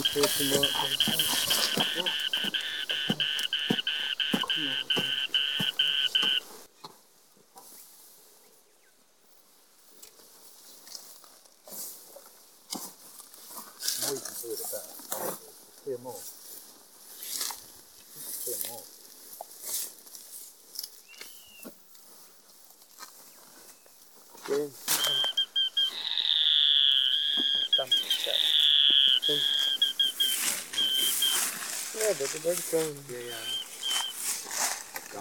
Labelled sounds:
Ocellated Crake (Micropygia schomburgkii)
- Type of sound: song
- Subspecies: chapmani
- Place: Canutama, AM. Fazenda Alagada, Brazil
- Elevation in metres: 80
- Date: 2018-07-29 15:30
- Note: Two different individuals singing in grassy cerrado with rather few bushes or larger woody plants